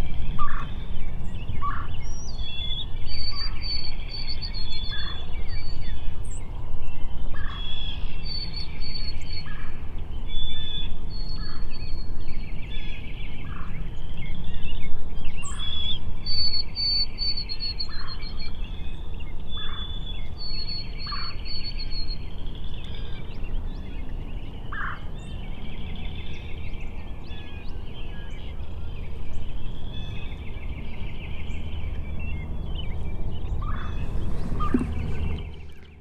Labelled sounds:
White-throated Sparrow (Zonotrichia albicollis)
- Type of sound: song